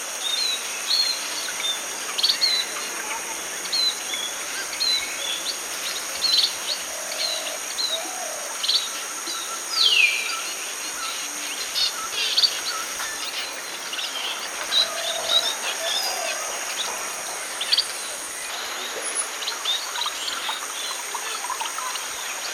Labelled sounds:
White-rumped Munia (Lonchura striata)
- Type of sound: call